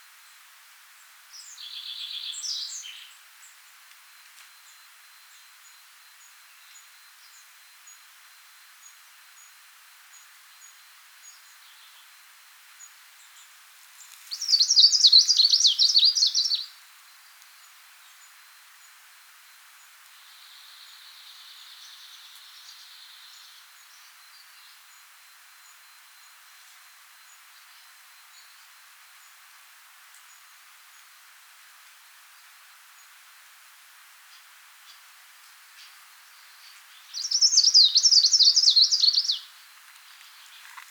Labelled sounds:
Two-barred Warbler (Phylloscopus plumbeitarsus)
- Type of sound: song